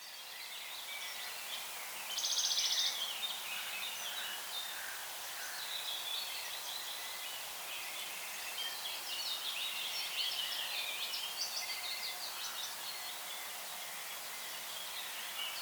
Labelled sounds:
Western Bonelli's Warbler (Phylloscopus bonelli)
- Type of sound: song
- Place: Crassy, Divonne, Ain, France
- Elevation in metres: 460
- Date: 2014-04-17 11:30